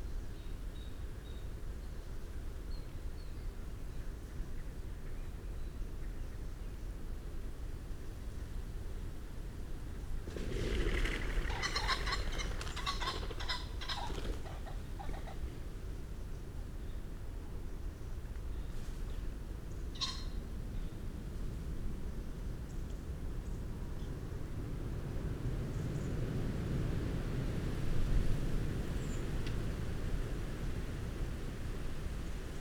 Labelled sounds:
Common Pheasant (Phasianus colchicus)
- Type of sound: call